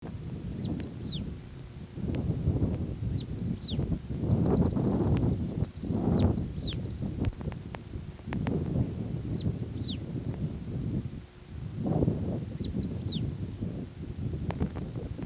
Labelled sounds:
Pampa Finch (Embernagra platensis)
- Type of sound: song
- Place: Estância Santa Maria - Jaguarão, Rio Grande do Sul, Brazil
- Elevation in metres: 25
- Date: 2006-09-16 16:51